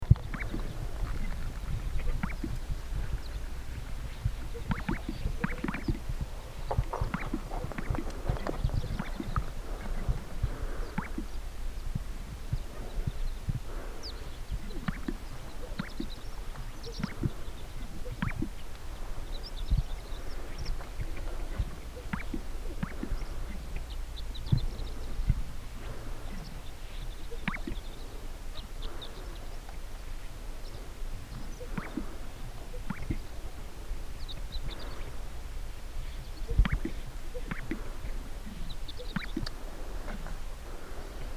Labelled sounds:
Sage Grouse (Centrocercus urophasianus)
- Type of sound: call, song
- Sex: male
- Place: Albany, Wyoming, United States
- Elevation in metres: 2200
- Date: 2013-03-29 07:00